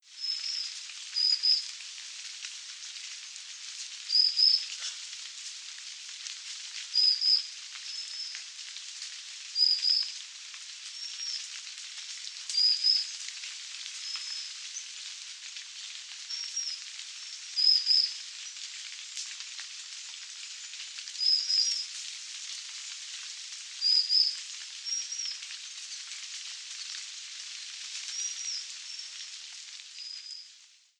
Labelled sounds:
Manipur Fulvetta (Fulvetta manipurensis)
- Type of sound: call
- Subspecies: manipurensis
- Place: Pianma road, Nujiang, Yunnan, China
- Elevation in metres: 2900
- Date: 2019-12-28 10:00